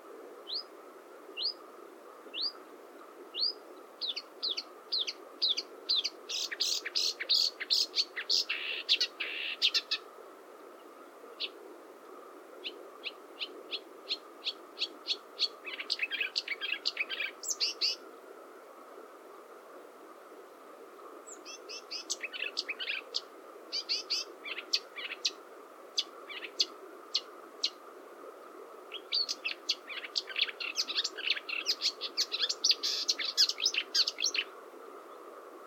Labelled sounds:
Marsh Warbler (Acrocephalus palustris)
- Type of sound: song